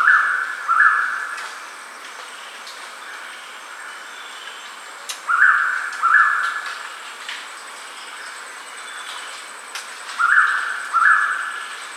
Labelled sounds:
Blue-winged Pitta (Pitta moluccensis)
- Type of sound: song